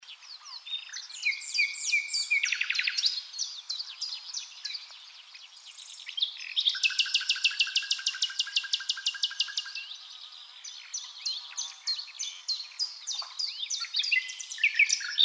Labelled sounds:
Common Nightingale (Luscinia megarhynchos)
- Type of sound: song
- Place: Gmina Pyrzyce (near Okunica), Pyrzyce County, West Pomeranian Voivodeship, Poland
- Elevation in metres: 10
- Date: 2022-04-28 07:30